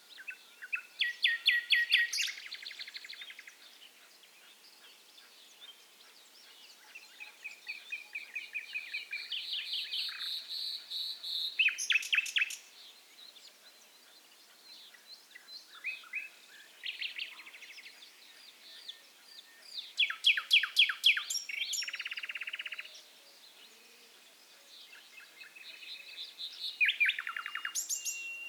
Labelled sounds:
Common Nightingale (Luscinia megarhynchos)
- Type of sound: song